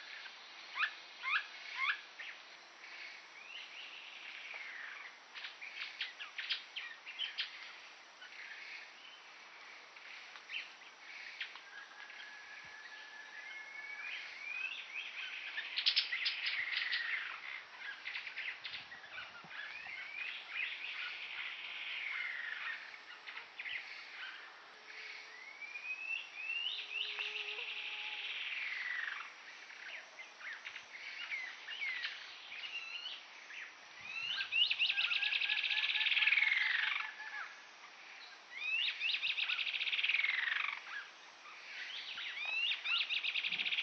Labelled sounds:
Bluish-slate Antshrike (Thamnomanes schistogynus)